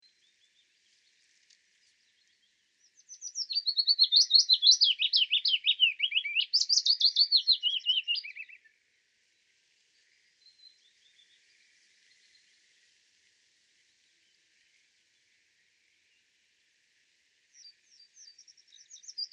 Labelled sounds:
Willow Warbler (Phylloscopus trochilus)
- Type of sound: song
- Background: (Achtergrond: Rietgors)
- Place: Groot Schietveld, Brecht, Antwerpen, Belgium
- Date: 2008-05-03 10:30